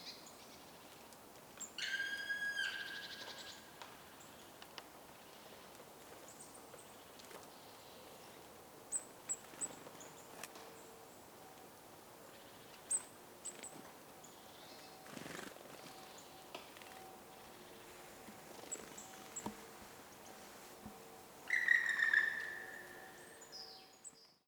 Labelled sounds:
Black Woodpecker (Dryocopus martius)